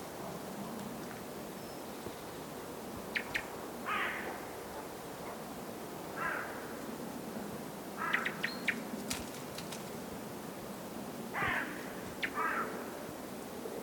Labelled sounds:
Song Thrush (Turdus philomelos)